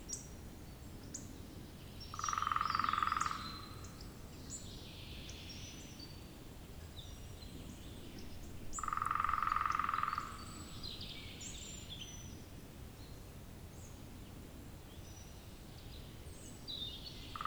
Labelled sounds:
Lesser Spotted Woodpecker (Dryobates minor)
- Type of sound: drumming
- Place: Stupava, Malacky District, Bratislava Region, Slovakia
- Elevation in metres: 320
- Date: 2024-03-20 11:00